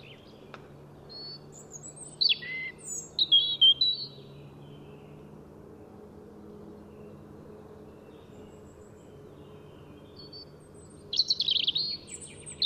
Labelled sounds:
European Robin (Erithacus rubecula)
- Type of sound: song